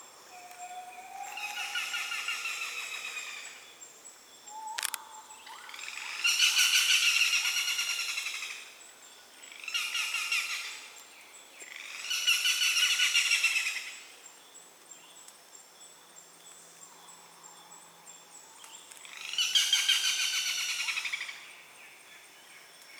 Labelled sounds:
Olive-backed Woodpecker (Gecinulus rafflesii)
- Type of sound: call
- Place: Panti Bird Sanctuary, Johor, Malaysia
- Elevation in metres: 20
- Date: 2019-07-13 08:35